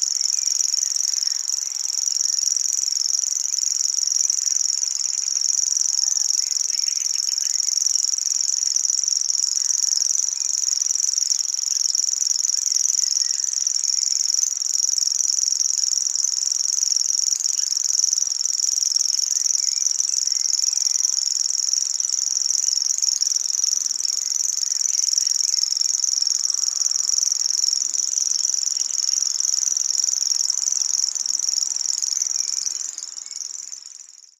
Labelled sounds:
Common Grasshopper Warbler (Locustella naevia)
- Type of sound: song